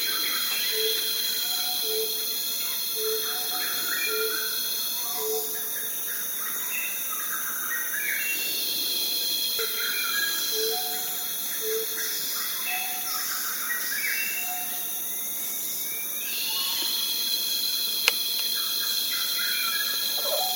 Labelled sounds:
Fiery-breasted Bushshrike (Malaconotus cruentus)
- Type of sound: call